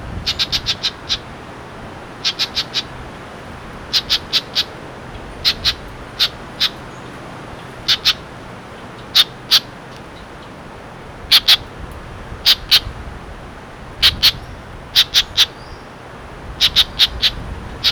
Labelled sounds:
Seychelles Warbler (Acrocephalus sechellensis)
- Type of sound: alarm call